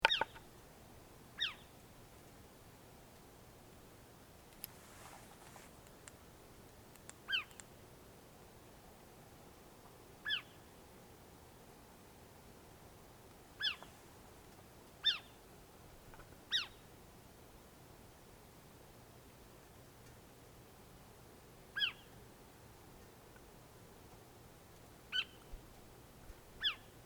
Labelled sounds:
Elf Owl (Micrathene whitneyi)
- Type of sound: call
- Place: Tucson, Pima County, Arizona, United States
- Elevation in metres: 950
- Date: 2014-04-29 02:30
- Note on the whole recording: Single notes-possibly alarm calls--from an Elf Owl at the base of Mt. Lemmon. In response to playback. Bird well seen, a real treat